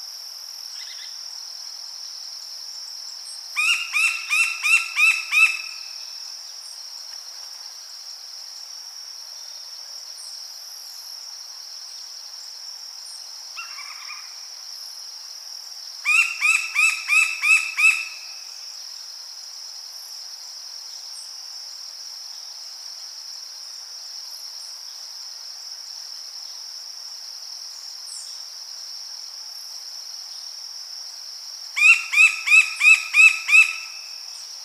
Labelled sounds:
Helmeted Woodpecker (Celeus galeatus)
- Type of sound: song